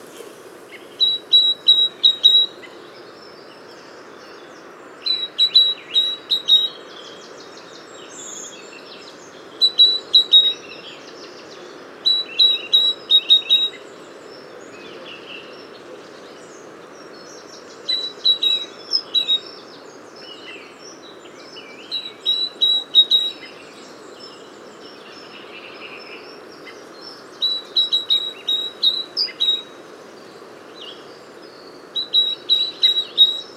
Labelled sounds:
Great Tit (Parus major)
- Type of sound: aberrant, song
- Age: adult
- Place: Basildon District (near Billericay), Essex, England, United Kingdom
- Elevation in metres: 70
- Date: 2022-01-29 07:30